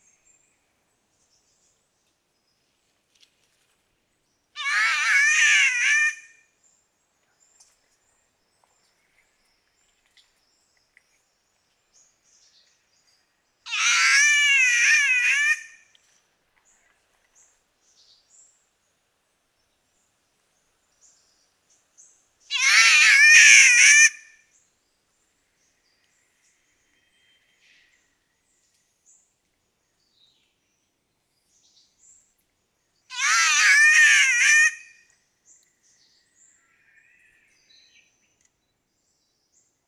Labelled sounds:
Green Catbird (Ailuroedus crassirostris)
- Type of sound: song